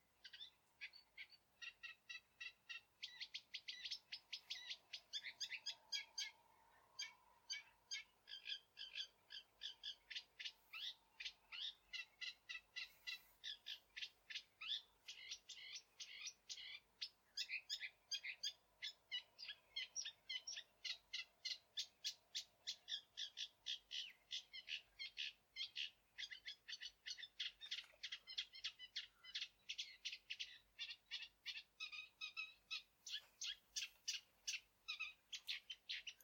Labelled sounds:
Eurasian Reed Warbler (Acrocephalus scirpaceus)
- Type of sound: song